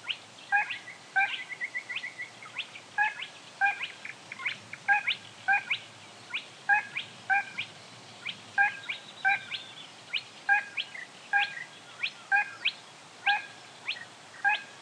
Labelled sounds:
Little Crake (Zapornia parva)
- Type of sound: song